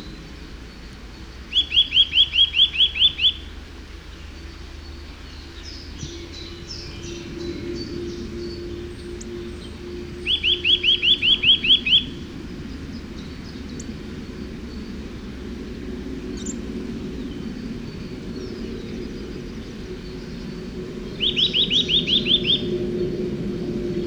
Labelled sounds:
Eurasian Nuthatch (Sitta europaea)
- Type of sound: call, song
- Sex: male
- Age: adult
- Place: Baden-Württemberg (near Aichtal), Stuttgart, Baden-Württemberg, Germany
- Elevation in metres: 360
- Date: 2023-04-05 10:30